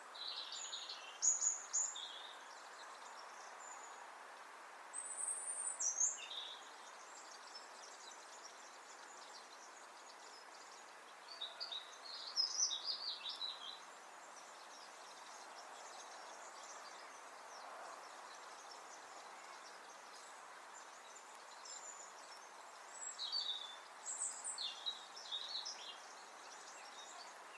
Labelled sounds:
European Robin (Erithacus rubecula)
- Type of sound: song
- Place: Estuário do Âncora, Caminha, Viana do Castelo, Portugal
- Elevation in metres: 0
- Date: 2022-10-15 15:36